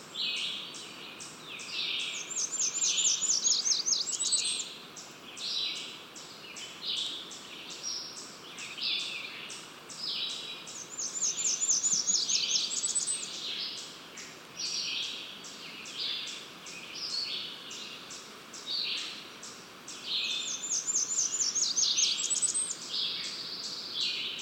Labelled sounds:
Blackburnian Warbler (Setophaga fusca)
- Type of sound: song